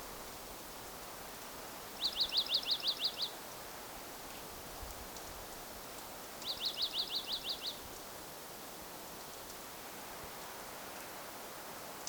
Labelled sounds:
Dark-eyed Junco (Junco hyemalis)
- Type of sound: song
- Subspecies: mearnsi
- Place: Kings Hill Area, Little Belts, Lewis and Clark National Forest, Cascade County, Montana, United States
- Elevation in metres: 2300
- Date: 2017-05-06 10:24